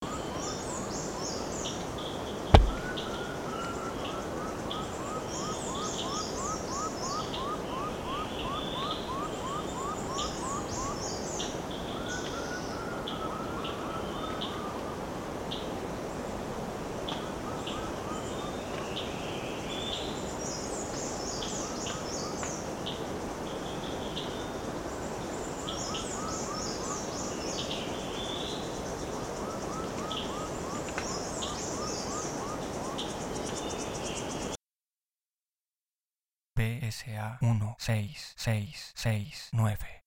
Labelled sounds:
Rufous-bellied Nighthawk (Lurocalis rufiventris)
- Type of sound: song
- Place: Huila, San Agustín, Reserva Los Yalcones, Cerca a la casa de la Reserva, Colombia
- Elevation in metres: 2500
- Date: 2004-08-18